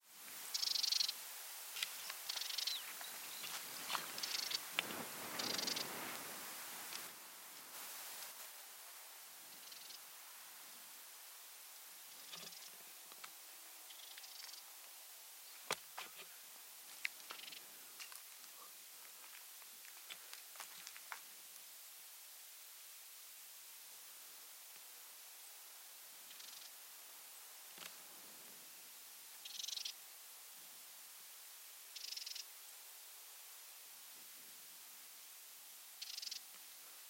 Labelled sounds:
Desert Whitethroat (Curruca minula)
- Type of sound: call
- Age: adult
- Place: Just outside Jinlucun, Bayinguoleng Mengguzizhizhou, Xinjiang Weiwuerzizhiqu, China
- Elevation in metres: 850
- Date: 2011-05-10 09:00